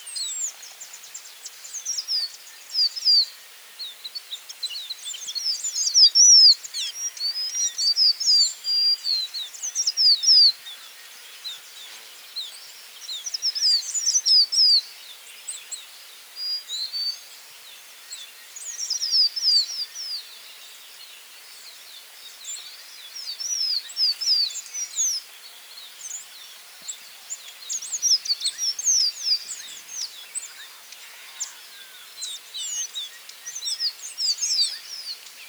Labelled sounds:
Southern Citril (Crithagra hyposticta)
- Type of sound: song